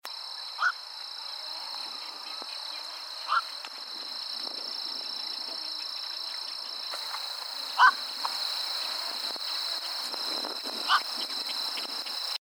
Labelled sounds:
Black-crowned Night Heron (Nycticorax nycticorax)
- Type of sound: song
- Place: Rutherford Beach Rd, Cameron Parish, LA, United States
- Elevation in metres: 0
- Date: 2008-04-12 20:00
- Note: Natural calls from a bird that flushed from roadside tidal channel. After sunset